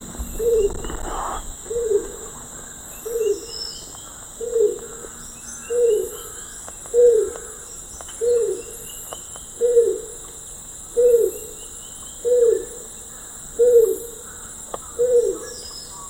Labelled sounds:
Bornean Ground Cuckoo (Carpococcyx radiceus)
- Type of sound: call, song
- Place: Menanggol tributary, Lower Kinabatangan River, Sabah, Borneo, Malaysia
- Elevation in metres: 10
- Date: 2015-01-11 07:30